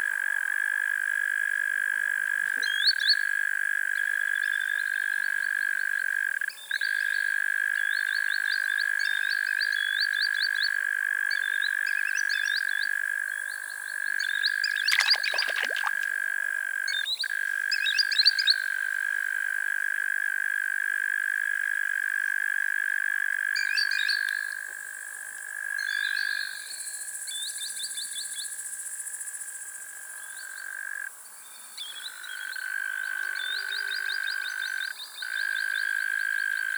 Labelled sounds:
European mole cricket (Gryllotalpa gryllotalpa)
- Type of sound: song